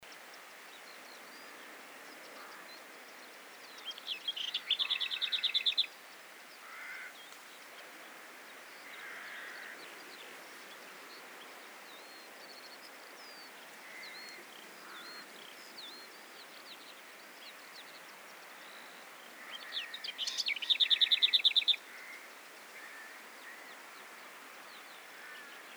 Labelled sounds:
Lesser Whitethroat (Curruca curruca)
- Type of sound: call, song
- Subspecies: curruca
- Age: adult
- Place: Muckleburgh Hill, nr Weybourne Camp, Kelling, Norfolk, England, United Kingdom
- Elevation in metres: 50
- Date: 2022-06-07 08:12